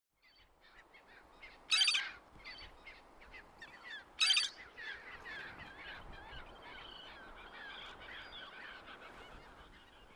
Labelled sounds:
Dolphin Gull (Leucophaeus scoresbii)
- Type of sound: alarm call
- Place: Desembocadura rio Pipo y Canal de Beagle_Ushuaia_Tierra del Fuego, Argentina